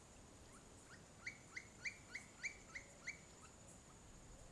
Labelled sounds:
Campo Flicker (Colaptes campestris)
- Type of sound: subsong
- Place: Piedras Blancas, La Paz Department, Entre Ríos, Entre Rios, Argentina
- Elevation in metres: 20
- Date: 2022-02-22 17:00